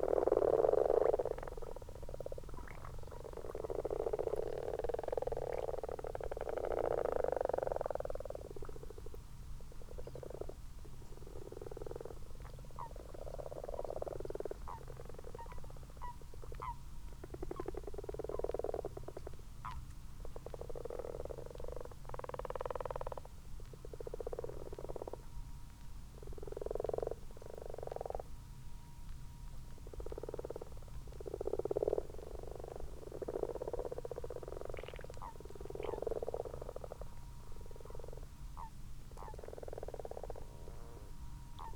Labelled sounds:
Common Frog (Rana temporaria)
- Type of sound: advertisement call